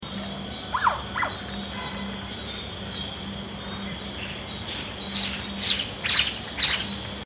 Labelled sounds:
Asian Barred Owlet (Glaucidium cuculoides)
- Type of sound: call
- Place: Tambon Saphli, Amphoe Pathio, Chang Wat Chumphon, Thailand
- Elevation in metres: 10
- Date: 2016-10-16 05:30